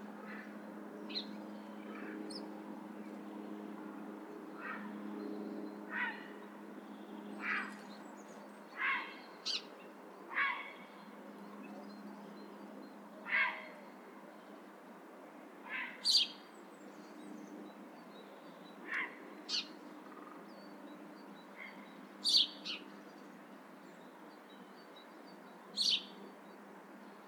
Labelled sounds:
House Sparrow (Passer domesticus)
- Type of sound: call